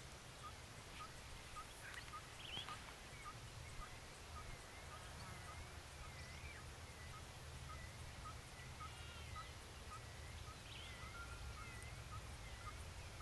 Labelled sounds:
Gurney's Sugarbird (Promerops gurneyi)
- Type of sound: call